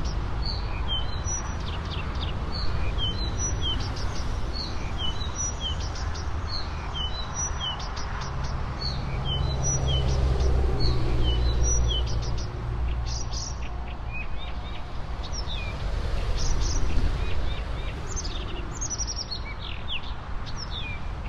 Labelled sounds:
Blyth's Reed Warbler (Acrocephalus dumetorum)
- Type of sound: song